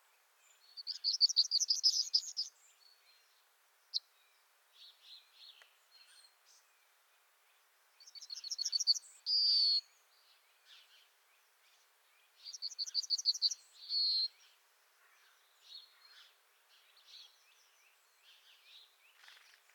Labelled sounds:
Yellowhammer (Emberiza citrinella)
- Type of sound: song